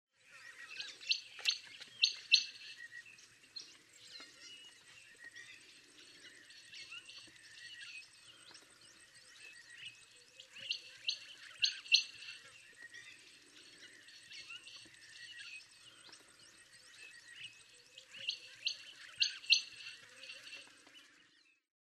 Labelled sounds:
Harlequin Quail (Coturnix delegorguei)
- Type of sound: song
- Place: Punda Maria area, Kruger National Park, Limpopo, South Africa
- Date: 2013-02-08 08:00